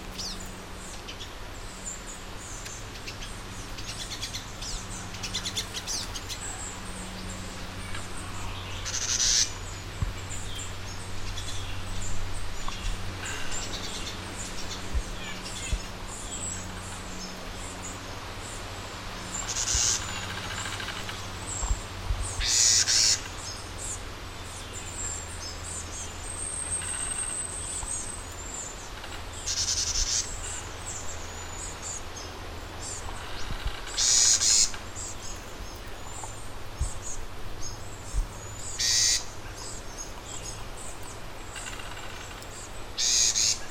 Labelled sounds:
Bewick's Wren (Thryomanes bewickii)
- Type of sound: call